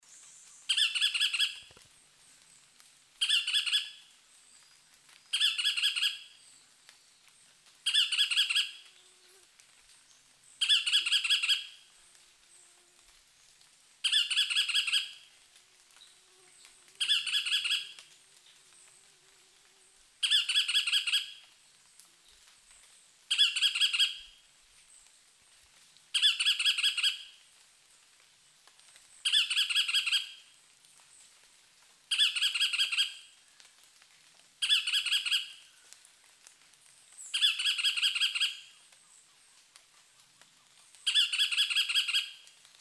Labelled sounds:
White-eyed Foliage-gleaner (Automolus leucophthalmus)
- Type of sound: alarm call
- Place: Ubatuba, SP. Folha Seca., Brazil
- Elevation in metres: 30
- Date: 2010-09-06 10:20